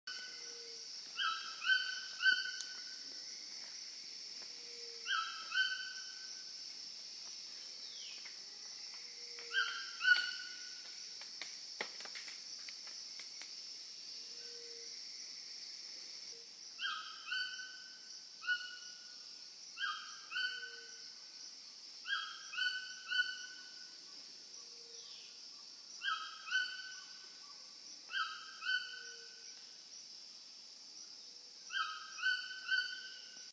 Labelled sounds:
White-throated Toucan (Ramphastos tucanus)
- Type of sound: call
- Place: Jose Ballivian, La Paz Department, Bolivia
- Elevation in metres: 260
- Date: 2015-12-04 08:00